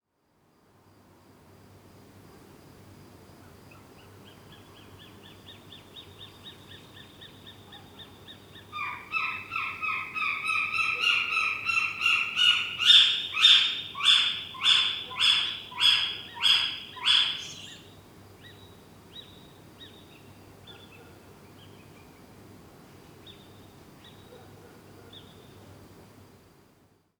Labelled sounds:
Little Owl (Athene noctua)
- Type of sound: call
- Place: Luz de Tavira (near Luz (Luz de Tavira)), Tavira, Faro, Portugal
- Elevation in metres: 40
- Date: 2023-09-01 02:48